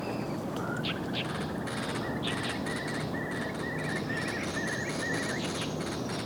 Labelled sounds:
Eurasian Curlew (Numenius arquata)
- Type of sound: call
- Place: Koxinga Shrine, Taiwan
- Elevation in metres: 20
- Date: 2020-12-29 08:09
- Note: Recorded by Sony PCM M10. Normalized